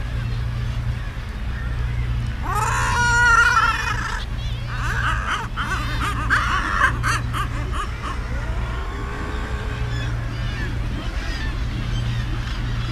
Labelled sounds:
Common Murre (Uria aalge)
- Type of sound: call, flight call
- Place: Scarborough District (near Bempton), East Riding of Yorkshire, England, United Kingdom
- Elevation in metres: 60
- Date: 2017-05-24 06:48